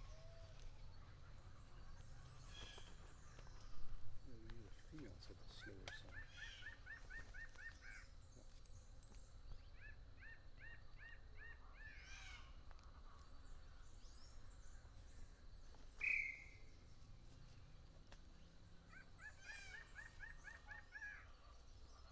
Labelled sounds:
Upland Antshrike (Thamnophilus aroyae)
- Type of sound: song